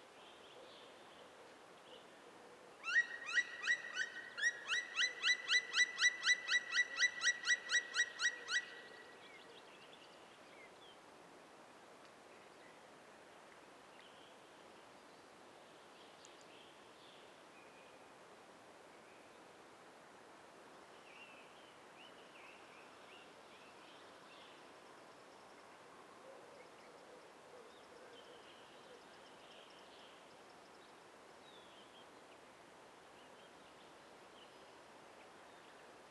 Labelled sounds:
Black Woodpecker (Dryocopus martius)
- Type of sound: song